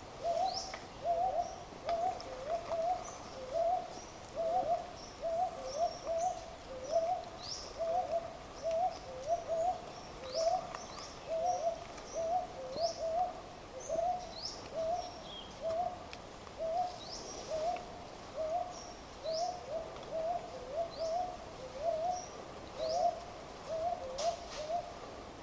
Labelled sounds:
Brown Hawk-Owl (Ninox scutulata)
- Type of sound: alarm call